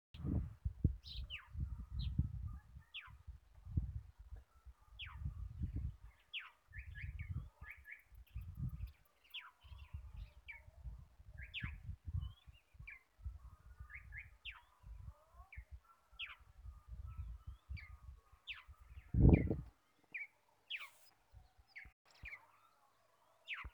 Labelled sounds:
Swahili Sparrow (Passer suahelicus)
- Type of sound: call
- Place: kilima safari camp, amboseli, Kenya
- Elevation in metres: 1100
- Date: 2017-05-22
- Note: a bird seen calling from the top of an acacia tree and there were others in the adjacent trees but they were silent